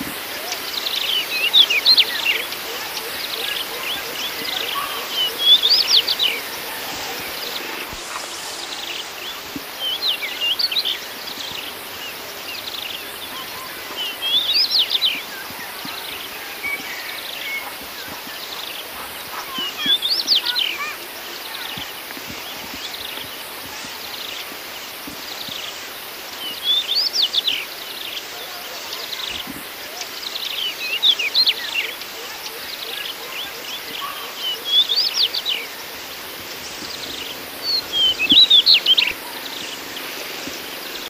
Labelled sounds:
Jerdon's Bush Chat (Saxicola jerdoni)
- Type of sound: song